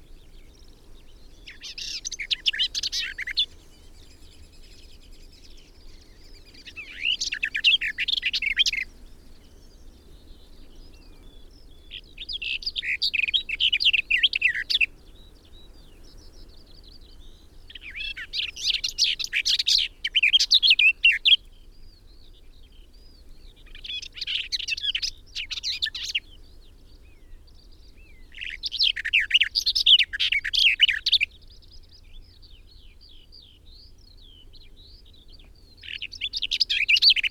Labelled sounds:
Garden Warbler (Sylvia borin)
- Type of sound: song